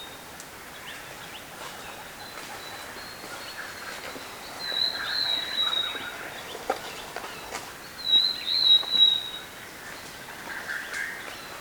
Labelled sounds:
Swynnerton's Robin (Swynnertonia swynnertoni)
- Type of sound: song